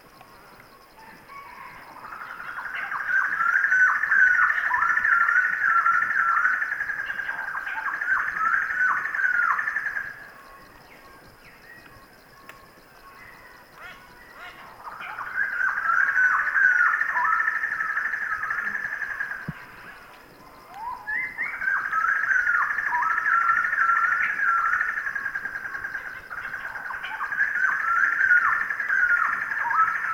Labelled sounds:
White-crested Laughingthrush (Garrulax leucolophus)